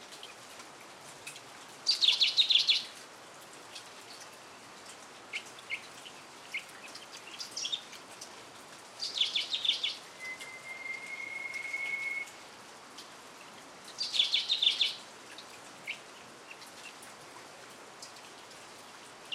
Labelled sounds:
Slaty Robin (Peneothello cyanus)
- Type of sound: song